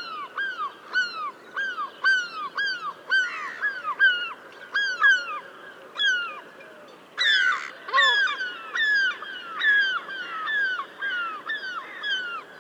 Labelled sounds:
European Herring Gull (Larus argentatus)
- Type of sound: call